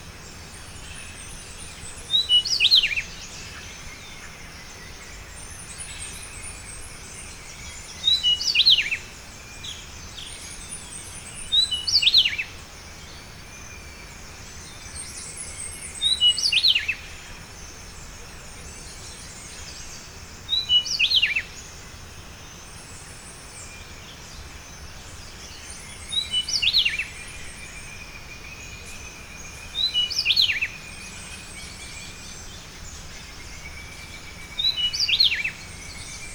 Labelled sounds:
Rufous-breasted Wren (Pheugopedius rutilus)
- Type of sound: song